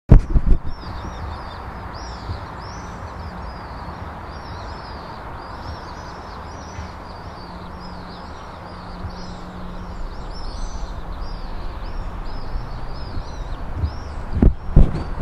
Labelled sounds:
Pallid Swift (Apus pallidus)
- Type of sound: flight call
- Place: parque amate, sevilla, andalucía, Spain
- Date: 2014-05-03
- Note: A great group feeding. An urban park with much and great trees but only a bit of bushes. Un gran grupo comiendo en vuelo a gran altura. Un parque urbano con muchos y grandes árboles y hierba natural, pero pocos arbustos